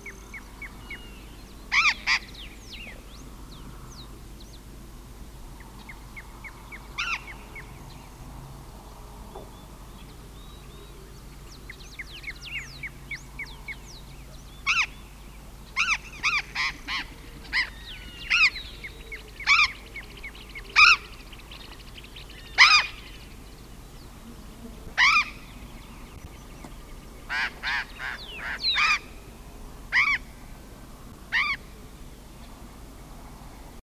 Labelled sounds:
Burrowing Parrot (Cyanoliseus patagonus)
- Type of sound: call